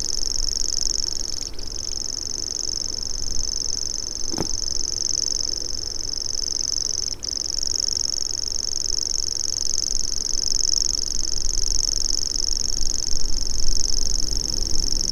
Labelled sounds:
Common Grasshopper Warbler (Locustella naevia)
- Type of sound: song